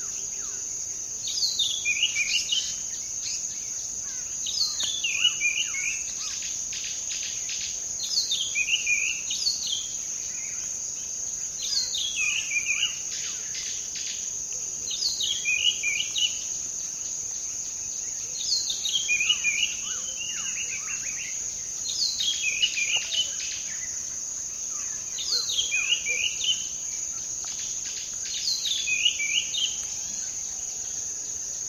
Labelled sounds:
White-browed Scrub Robin (Cercotrichas leucophrys)
- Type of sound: song